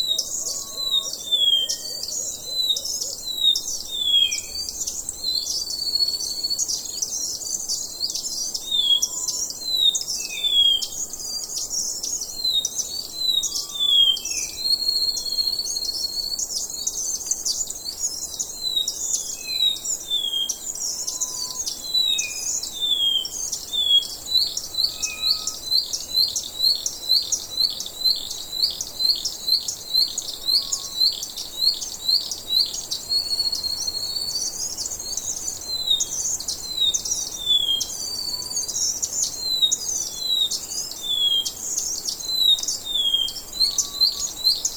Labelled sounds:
Giant White-eye (Megazosterops palauensis)
- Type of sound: song